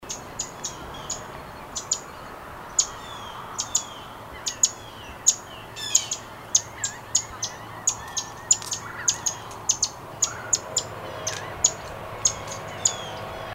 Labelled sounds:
Palm Warbler (Setophaga palmarum)
- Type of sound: call
- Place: Anclote Gulf Park, Holiday, Pasco, Florida, United States
- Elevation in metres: 0
- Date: 2013-04-02 08:30